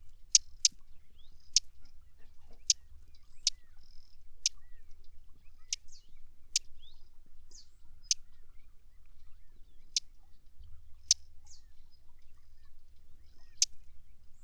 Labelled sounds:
Dusky Warbler (Phylloscopus fuscatus)
- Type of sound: call
- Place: Lamaiin Hiid, Saixan-Ovoo, Dundgovi, Mongolia
- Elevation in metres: 1300
- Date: 2023-05-29 05:36